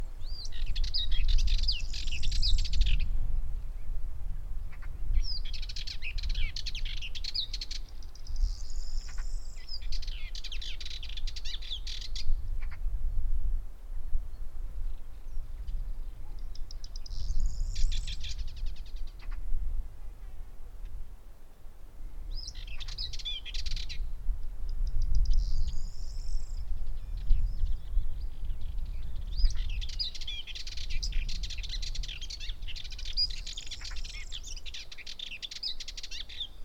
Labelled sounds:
Sardinian Warbler (Curruca melanocephala)
- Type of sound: song
- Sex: male
- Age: adult
- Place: Tarquinia, Province of Viterbo, Lazio, Italy
- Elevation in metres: 170
- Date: 2022-05-20 10:40